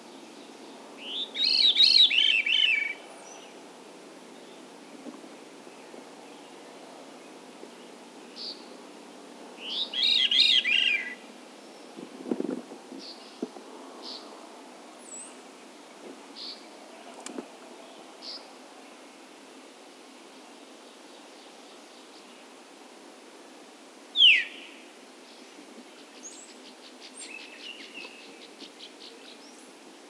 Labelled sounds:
Veery (Catharus fuscescens)
- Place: Crystal Spring Scientific and Natural Area (SNA) (near Scandia), Washington County, Minnesota, United States
- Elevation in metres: 280
- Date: 2023-05-27 06:30